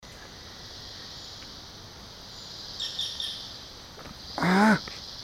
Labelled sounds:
Green Jay (Cyanocorax luxuosus)
- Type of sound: call
- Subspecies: centralis
- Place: Parque Nacional Cerro Azul Meámbar, Honduras
- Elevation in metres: 1600
- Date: 2015-10-03 10:00